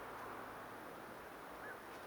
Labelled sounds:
Black-crowned Night Heron (Nycticorax nycticorax)
- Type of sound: flight call, nocturnal flight call
- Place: Wijk bij Duurstede, Utrecht, Netherlands
- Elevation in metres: 4
- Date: 2018-09-13 23:30